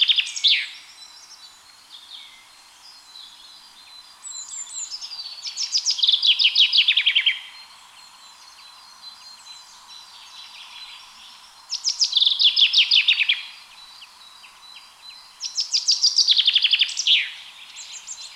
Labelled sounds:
Common Chaffinch (Fringilla coelebs)
- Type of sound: song